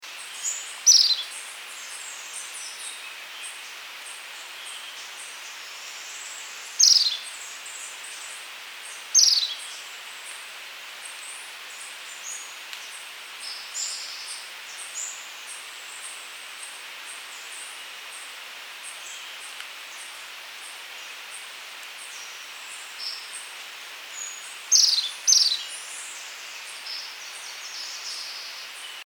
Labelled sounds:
Foothill Elaenia (Myiopagis olallai)
- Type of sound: call?
- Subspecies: olallai
- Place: Rio Bombuscaro area, Podocarpus NP, Zamora Chinchipe, Ecuador
- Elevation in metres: 1400
- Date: 2018-04-03